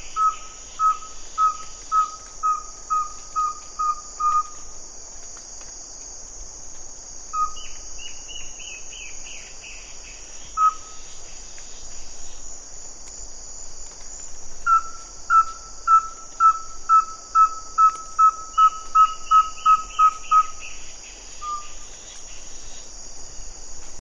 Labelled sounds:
Rusty-belted Tapaculo (Liosceles thoracicus)